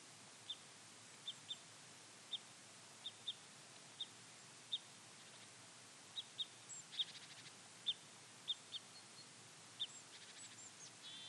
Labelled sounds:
Parrot Crossbill (Loxia pytyopsittacus)